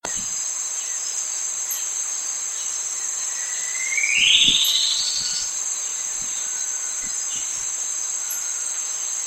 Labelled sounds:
Striped Woodcreeper (Xiphorhynchus obsoletus)
- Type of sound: song
- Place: Montsinéry-Tonnegrande, Port-Inini, French Guiana
- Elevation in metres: 10
- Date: 2018-05-14 18:30